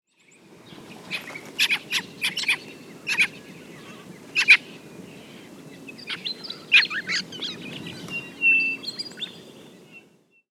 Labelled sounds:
Eastern Bluebonnet (Northiella haematogaster)
- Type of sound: call
- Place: Paroo Darling National Park, New South Wales, Australia
- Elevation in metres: 120
- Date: 2021-10-02 09:00